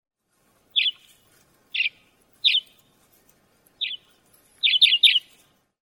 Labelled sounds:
Sahel Bush Sparrow (Gymnoris dentata)
- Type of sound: call
- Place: Jemma Valley, Ethiopia
- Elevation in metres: 1600
- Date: 2011-01-30 11:30